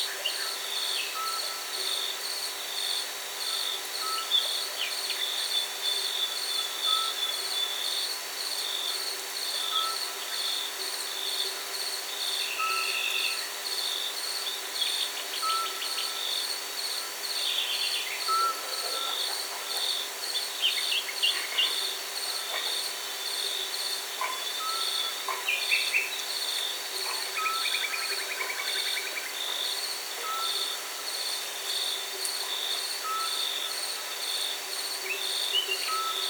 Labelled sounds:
Eurasian Scops Owl (Otus scops)
- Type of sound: song